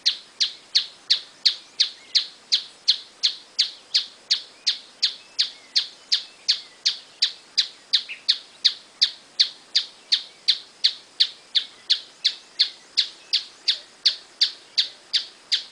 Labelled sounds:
Planalto Tapaculo (Scytalopus pachecoi)
- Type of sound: song